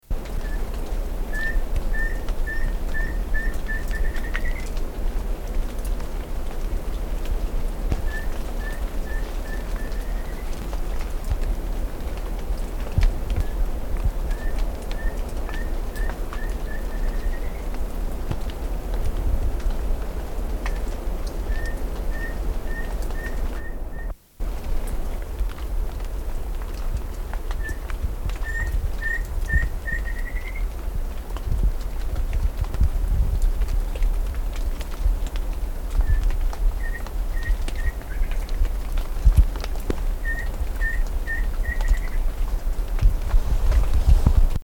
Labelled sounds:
Chestnut-naped Antpitta (Grallaria nuchalis)
- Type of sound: song
- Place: Estacion Cientifica San Franscisco, Ecuador
- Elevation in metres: 1900
- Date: 2005-04-11 9:00